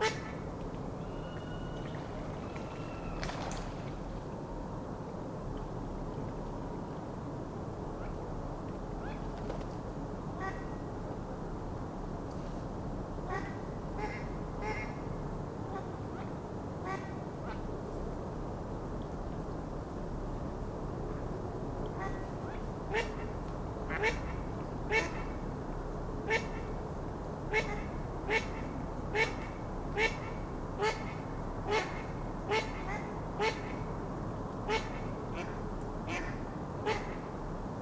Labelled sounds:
Mallard (Anas platyrhynchos)
- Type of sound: call